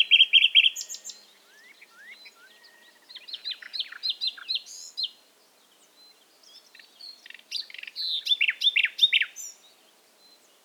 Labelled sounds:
Common Nightingale (Luscinia megarhynchos)
- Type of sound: song